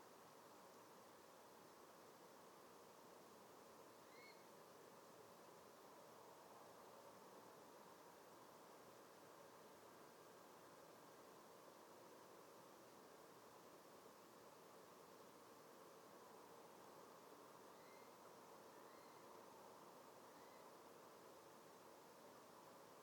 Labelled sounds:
Little Grebe (Tachybaptus ruficollis)
- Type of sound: nocturnal flight call